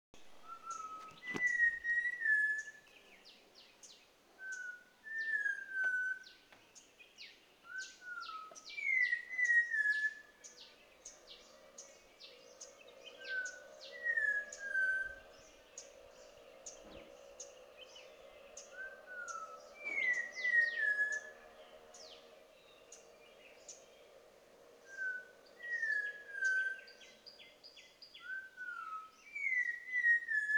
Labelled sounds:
Malabar Whistling Thrush (Myophonus horsfieldii)
- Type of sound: call
- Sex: male
- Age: adult
- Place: Valparai, Tamil Nadu, India
- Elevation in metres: 1000
- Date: 2021-04-10 14:00